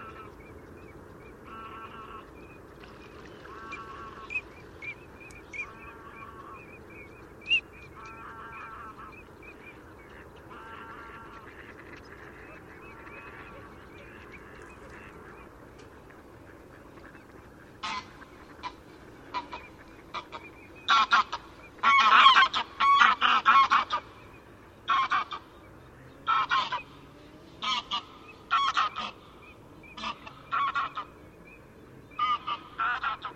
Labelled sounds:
Greylag Goose (Anser anser)